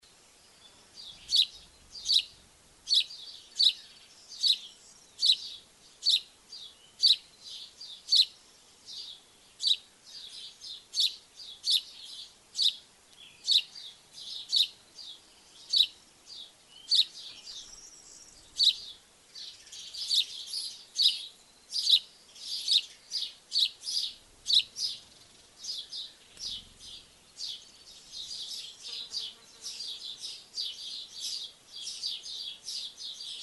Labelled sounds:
House Sparrow (Passer domesticus)
- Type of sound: alarm call, begging call, call, flight call
- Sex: female, male
- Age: juvenile
- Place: cerca del pantano de la minilla, sevilla, andalucía, Spain
- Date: 2016-06-02
- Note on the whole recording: Parte 28 de 31. Una jornada en una colonia de cría de gorrión común ubicada en el puente que cruza un pequeño arroyo en el campo cerca de una explotación de ganado vacuno. Junto a los gorriones se oyen en segundo plano las especies forestales que comparten este hábitat y también el macho residente de ruiseñor común que vive en la orilla del este arroyo. De vez en cuándo algún depredador hace que todas las aves de la zona prorrumpan en llamadas de alarma. Algún mugido esporádico denota la cercanía de las vacas de esta explotación